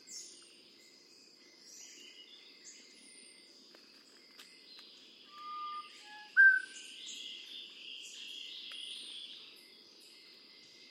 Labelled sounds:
Niceforo's Wren (Thryophilus nicefori)
- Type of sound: song